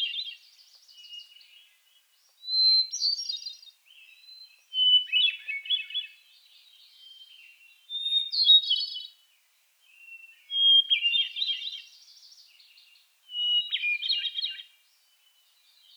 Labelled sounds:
Hermit Thrush (Catharus guttatus)